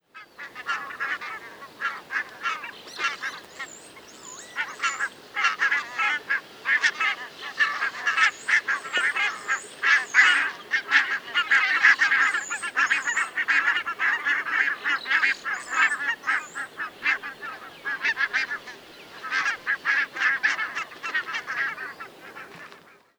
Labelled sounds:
Barnacle Goose (Branta leucopsis)
- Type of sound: flight call
- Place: Haeska, Haapsalu City, Lääne maakond, Estonia
- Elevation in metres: 10
- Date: 2021-05-18 11:00
- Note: A flock overhead. HPF